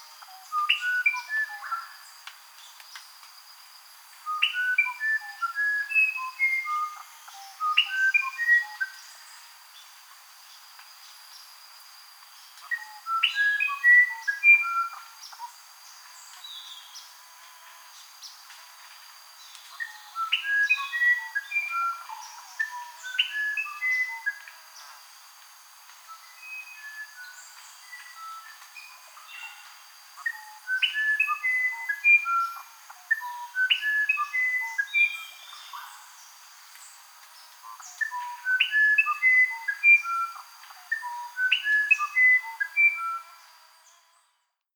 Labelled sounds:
Musician Wren (Cyphorhinus arada)
- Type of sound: song